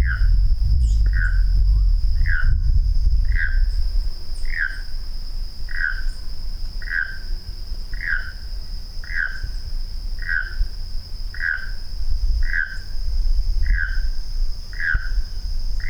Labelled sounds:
Choco Toucan (Ramphastos brevis)
- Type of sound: song